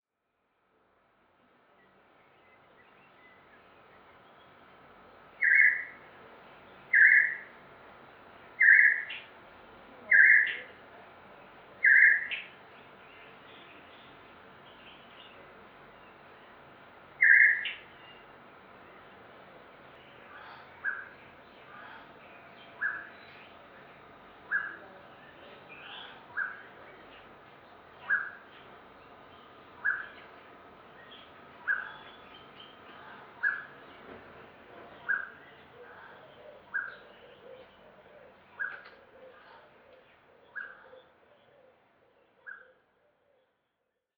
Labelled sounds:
Yellow-crowned Gonolek (Laniarius barbarus)
- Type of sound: call, song
- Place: Serrekunda, Kanifing Municipal Council, West Coast Region, Gambia
- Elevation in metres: 0
- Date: 2018-10-21 07:28